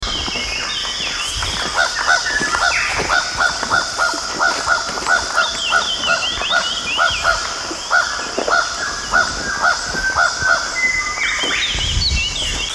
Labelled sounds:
Long-billed Crow (Corvus validus)
- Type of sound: call, song
- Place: Kali Batu Putih, Halmahera, Indonesia
- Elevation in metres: 90
- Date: 2010-07-15 09:00